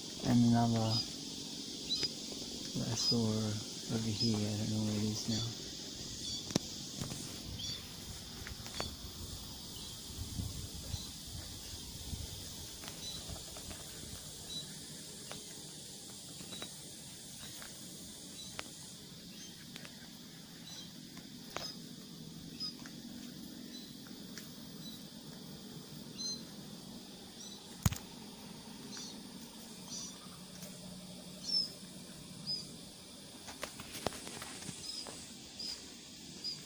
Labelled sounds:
Glossy Black Cockatoo (Calyptorhynchus lathami)
- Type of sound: begging call